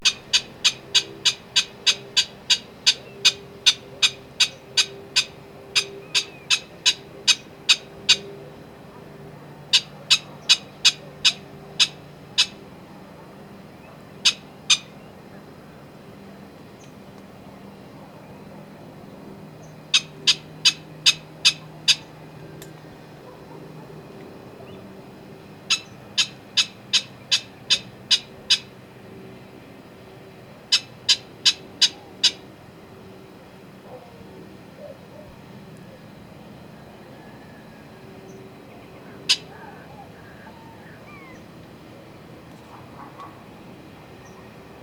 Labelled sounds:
Ridgway's Rail (Rallus obsoletus)
- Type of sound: call
- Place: Estero Santa Cruz, Sonora, Mexico
- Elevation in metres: 0
- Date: 2015-01-04 09:00